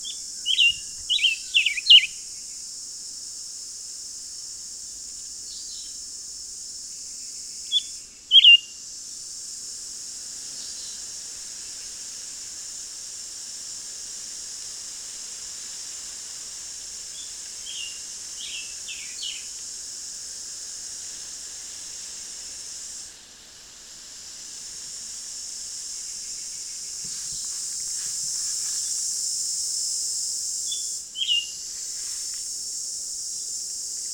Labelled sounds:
Rose-throated Tanager (Piranga roseogularis)
- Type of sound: song
- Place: Chemuyil predio el venado Tulum, Quintana Roo, Mexico
- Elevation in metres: 10
- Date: 2019-05-03 09:30